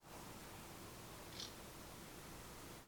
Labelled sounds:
Baillon's Crake (Zapornia pusilla)
- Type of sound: nocturnal flight call
- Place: Arrondissement de Chinon (near Savigné-sur-Lathan), Indre-et-Loire, Centre-Val de Loire, France
- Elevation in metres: 90
- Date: 2023-05-05 01:02